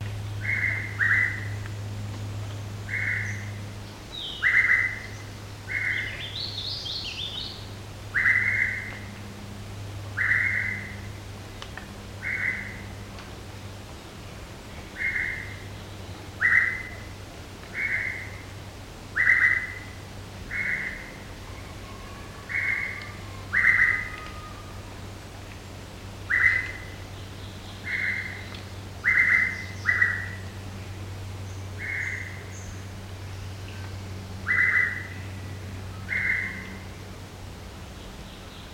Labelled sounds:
Schwartz's Antthrush (Chamaeza turdina)
- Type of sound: call
- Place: Zona Amortiguación PNN Cueva de los Guacharos, El Diviso, Acevedo, Huila, Colombia
- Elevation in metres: 1950
- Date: 2005-08-18